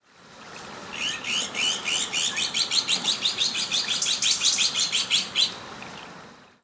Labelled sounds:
Iberian Magpie (Cyanopica cooki)
- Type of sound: call
- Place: Ribeira da Assêca - Ponte São Domingos, Tavira, Faro, Portugal
- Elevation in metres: 10
- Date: 2022-01-26 17:43